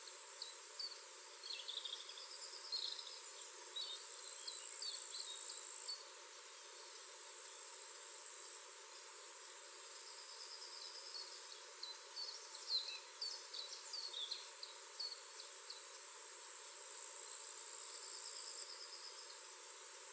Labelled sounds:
European Robin (Erithacus rubecula)
- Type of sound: song